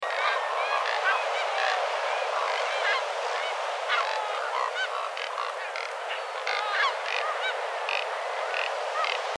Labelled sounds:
Neotropic Cormorant (Nannopterum brasilianum)
- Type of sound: call
- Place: La Punta District, Callao, Callao, Peru
- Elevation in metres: 0
- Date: 2013-09-18 09:01
- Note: Soft calls of interacting birds. Volume increased, high pass filtered above 400